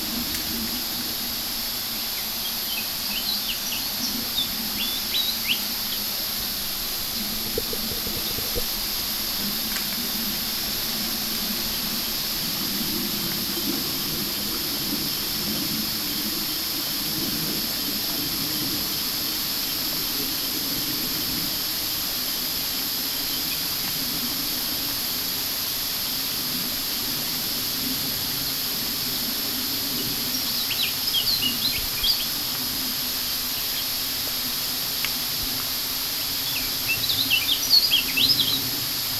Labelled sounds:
Oya Tabu White-eye (Zosterops crookshanki)
- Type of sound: song
- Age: adult
- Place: Base Camp, Mt. Olamadawa'a, Goodenough Island, D'Entrecasteaux Islands, Milne Bay Province, Papua New Guinea
- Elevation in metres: 1600
- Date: 2020-03-07 15:30
- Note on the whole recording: Heavy rain most days. Perhaps half of the seven days spent were shut down. Evidence of breeding in other species: nesting and fledging